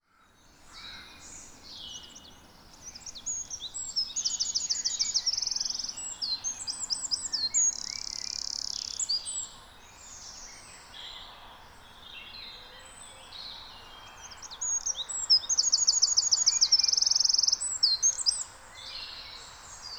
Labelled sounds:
Eurasian Wren (Troglodytes troglodytes)
- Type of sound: song
- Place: Northaw, Herts, United Kingdom
- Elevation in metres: 120
- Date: 2024-03-18 06:09